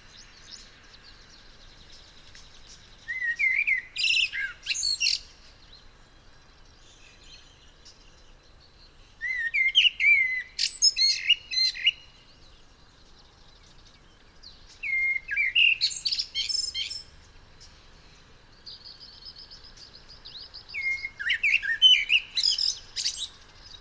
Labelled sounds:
Common Blackbird (Turdus merula)
- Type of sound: song